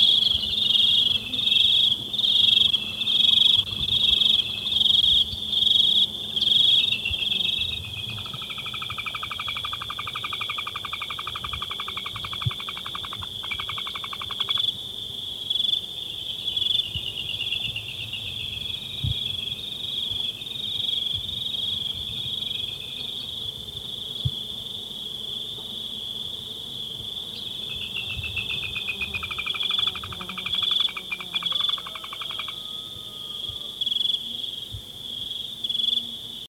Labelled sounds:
Russet-crowned Crake (Rufirallus viridis)
- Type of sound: song